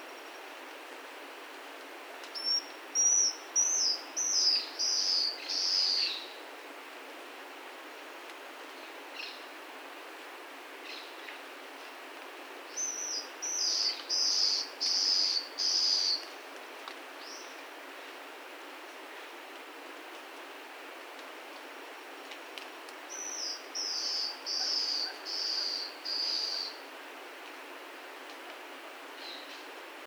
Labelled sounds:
Scaled Antbird (Drymophila squamata)
- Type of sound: song